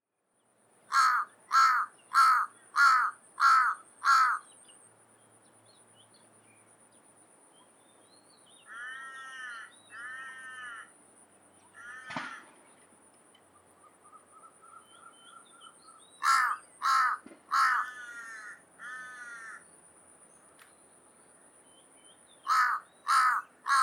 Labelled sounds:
Large-billed Crow (Corvus macrorhynchos)
- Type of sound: call
- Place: Benchakitti Park, Bangkok, Krung Thep Maha Nakhon, Thailand
- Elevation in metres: 0
- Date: 2023-10-15 08:00
- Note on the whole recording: One bird calling repeatedly nearby, another responding in the distance